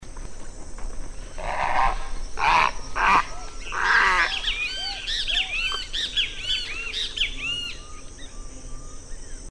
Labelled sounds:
Cocoi Heron (Ardea cocoi)
- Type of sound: call
- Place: Miranda, MS. Refúgio da Ilha, Brazil
- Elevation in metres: 110
- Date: 2013-10-11 16:00
- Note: flooded farmland